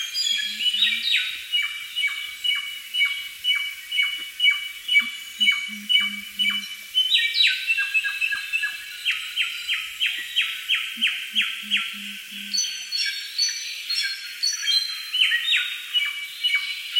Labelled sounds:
Bare-throated Whistler (Pachycephala nudigula)
- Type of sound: song